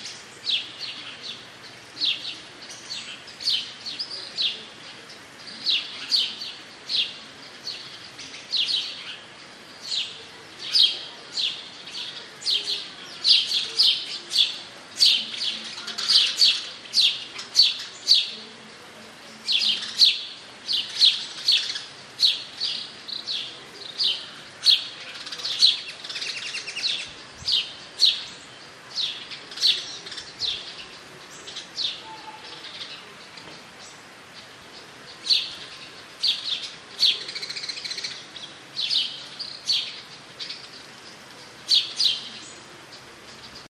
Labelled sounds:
House Sparrow (Passer domesticus)
- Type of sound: call